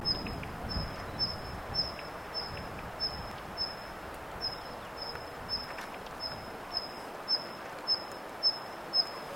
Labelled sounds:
Daurian Redstart (Phoenicurus auroreus)
- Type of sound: call
- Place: Erdene, Töv, Mongolia
- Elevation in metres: 1600
- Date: 2017-06-01 08:00